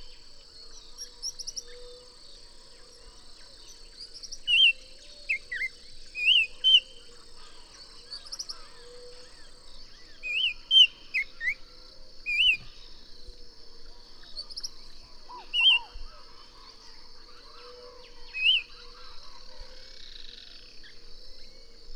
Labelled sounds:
Yellow Oriole (Icterus nigrogularis)
- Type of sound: song